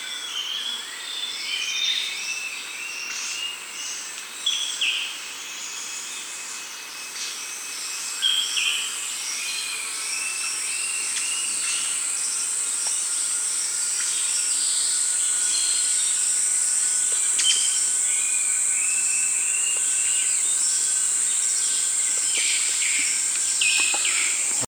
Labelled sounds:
Ferruginous Antbird (Drymophila ferruginea)